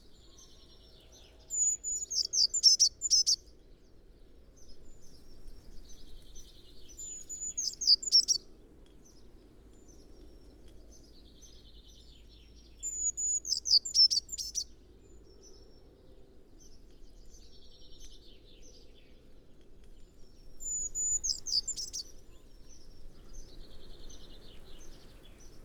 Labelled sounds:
Eurasian Blue Tit (Cyanistes caeruleus)